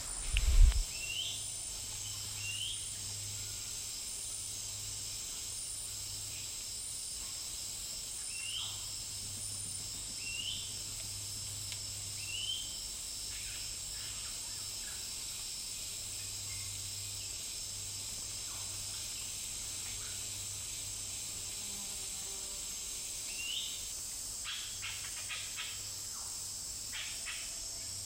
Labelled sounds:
Grey-crowned Flatbill (Tolmomyias poliocephalus)
- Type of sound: song
- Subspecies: poliocephalus
- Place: El Rosal-Piamonte, Cauca, Colombia
- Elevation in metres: 360
- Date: 2020-01-20 14:40
- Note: Interior de bosque